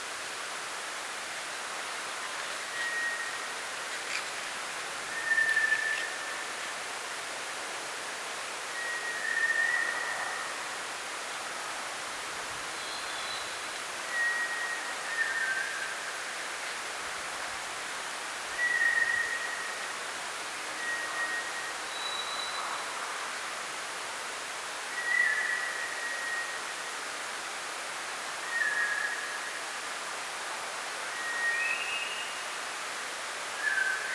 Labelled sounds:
White's Thrush (Zoothera aurea)
- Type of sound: song
- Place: Suburbs of Sapporo, Hokkaido, Japan
- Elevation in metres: 40
- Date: 2022-04-05 04:35
- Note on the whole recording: There may be two birds, one is singing common whistle type of song but the other is often singing strange trill type. Amplification, HPF